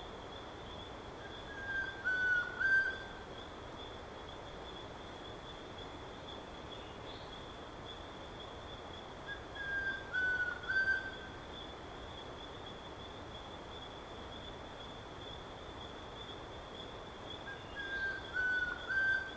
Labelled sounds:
Chestnut-crowned Antpitta (Grallaria ruficapilla)
- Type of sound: song